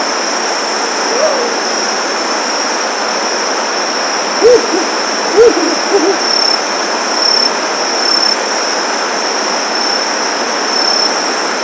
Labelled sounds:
African Wood Owl (Strix woodfordii)
- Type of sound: song